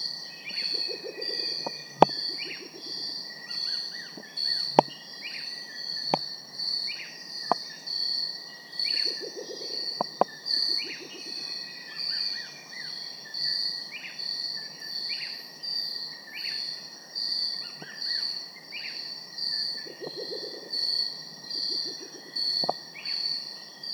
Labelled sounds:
Tawny-browed Owl (Pulsatrix koeniswaldiana)